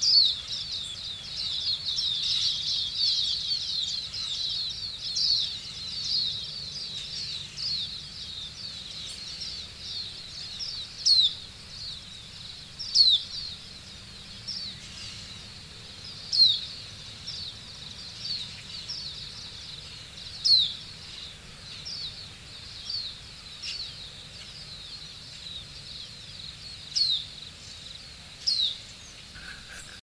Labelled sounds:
Chestnut-flanked White-eye (Zosterops erythropleurus)